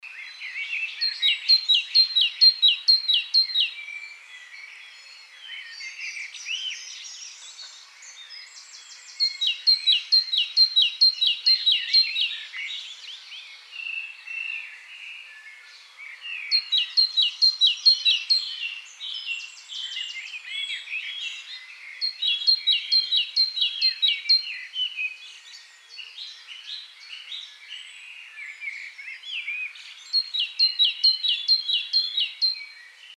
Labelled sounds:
Great Tit (Parus major)
- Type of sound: song
- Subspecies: newtoni
- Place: Eldred Ave, Brighton and Hove, England, United Kingdom
- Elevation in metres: 50
- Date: 2020-04-12 05:57